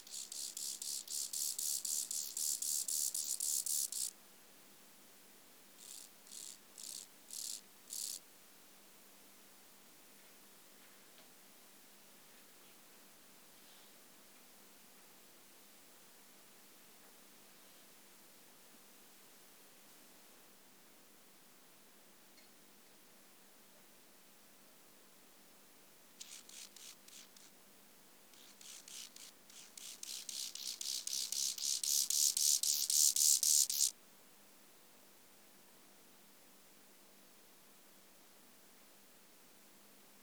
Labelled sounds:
Chorthippus mollis
- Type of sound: calling song